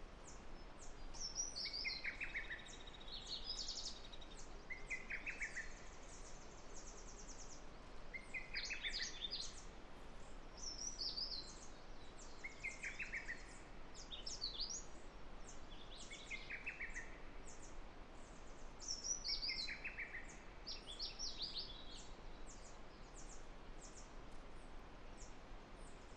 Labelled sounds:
Lesser Cuckoo (Cuculus poliocephalus)
- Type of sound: song